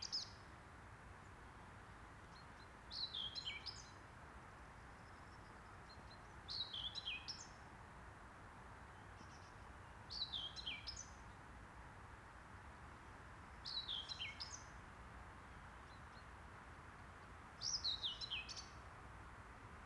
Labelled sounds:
Common Whitethroat (Curruca communis)
- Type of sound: song